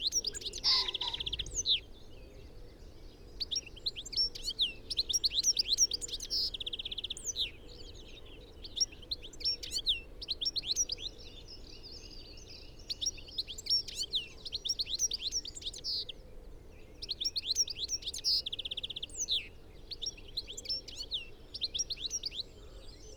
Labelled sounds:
European Goldfinch (Carduelis carduelis)
- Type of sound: song